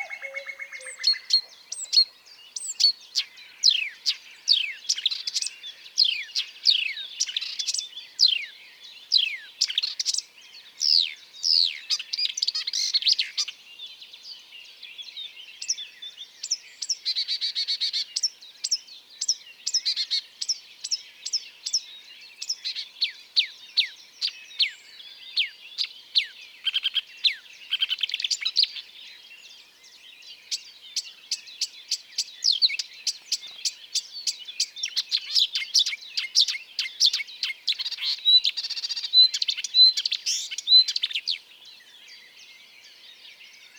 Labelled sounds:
Marsh Warbler (Acrocephalus palustris)